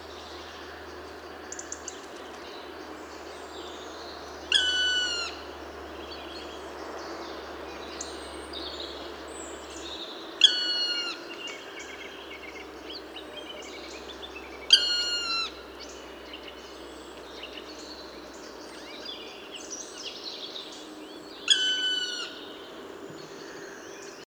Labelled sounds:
Black Woodpecker (Dryocopus martius)
- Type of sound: call